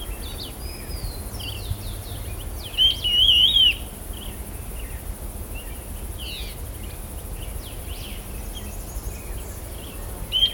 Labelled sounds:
Stripe-backed Antbird (Myrmorchilus strigilatus)
- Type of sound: duet